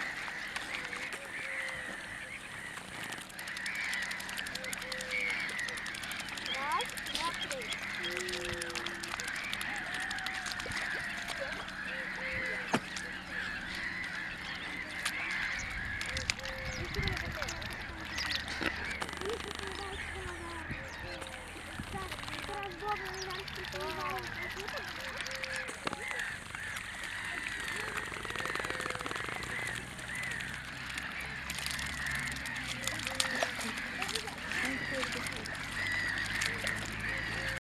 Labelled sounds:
Black-headed Gull (Chroicocephalus ridibundus)
- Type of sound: call